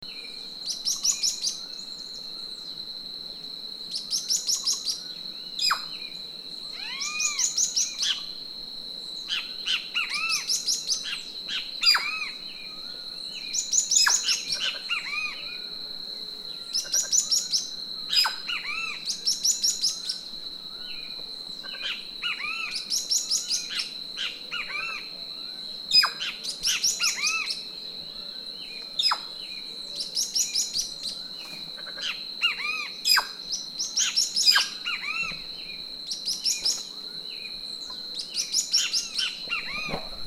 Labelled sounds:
Streaked Xenops (Xenops rutilans)
- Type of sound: song
- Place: Anhembi, São Paulo, Brazil
- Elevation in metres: 460
- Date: 2016-12-18 06:30
- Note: FCF01895 - Fonoteca Casa da Floresta